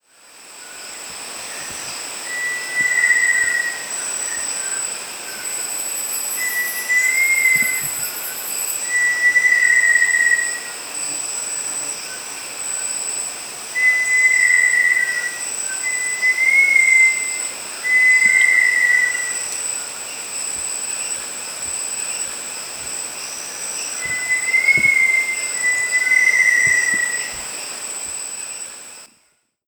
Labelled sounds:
Little Tinamou (Crypturellus soui)
- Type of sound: song
- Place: Roura, Beauséjour, French Guiana
- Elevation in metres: 110
- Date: 2020-01-03 17:00